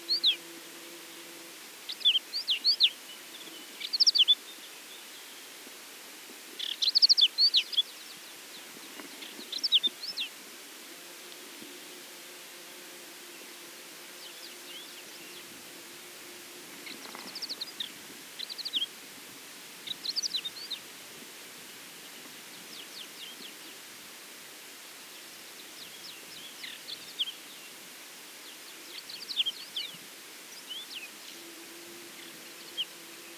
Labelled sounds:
Whinchat (Saxicola rubetra)
- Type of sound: song